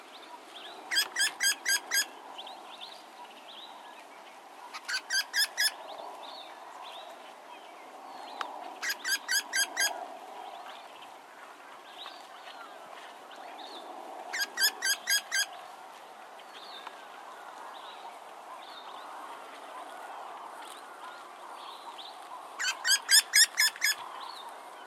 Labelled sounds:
Red-throated Wryneck (Jynx ruficollis)
- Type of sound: call
- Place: San Souci, Alexandria, Eastern Cape, South Africa
- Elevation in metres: 240
- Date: 2017-07-15 09:00
- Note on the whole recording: One birds of a pair seen was calling from the top of a bush while catching the first rays of sun on a cold morning in mid winter